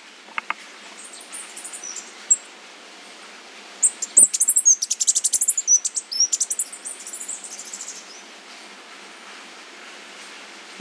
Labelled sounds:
Sooty-capped Bush Tanager (Chlorospingus pileatus)
- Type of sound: song